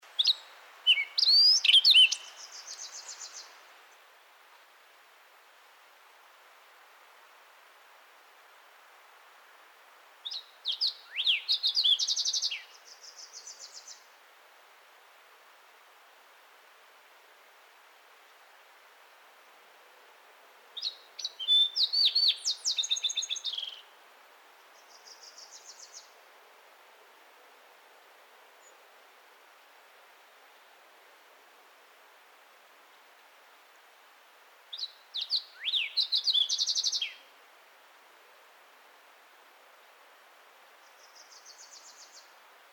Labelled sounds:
Thick-billed Fox Sparrow (Passerella megarhyncha)
- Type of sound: song
- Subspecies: stephensi
- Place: Santa Ana River Valley, San Bernardino Mountains, United States
- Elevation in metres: 2400
- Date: 1994-05-20
- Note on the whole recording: Fish Creek drainage; Individual No 1 recorded today